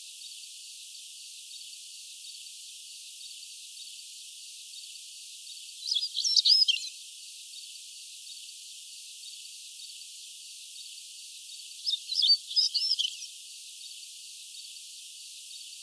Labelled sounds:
European Stonechat (Saxicola rubicola)
- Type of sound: song